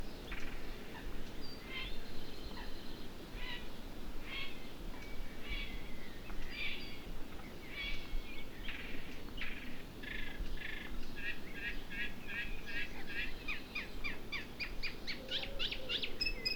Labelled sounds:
Eurasian Reed Warbler (Acrocephalus scirpaceus)
- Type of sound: imitation, song
- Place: Barnim (near Berlin), Berlin, Germany
- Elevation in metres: 40
- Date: 2019-05-05 06:30
- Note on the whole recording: Same bird as XC472136 and XC472137, mimicry of Reed warbler juvenile begging calls at 0:00, Red-backed Shrike call at 0:11 and 0:22 and barn swallow flight calls at 0:27